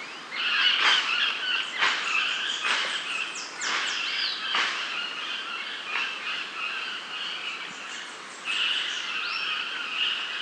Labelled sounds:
Golden-tailed Parrotlet (Touit surdus)
- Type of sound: flight call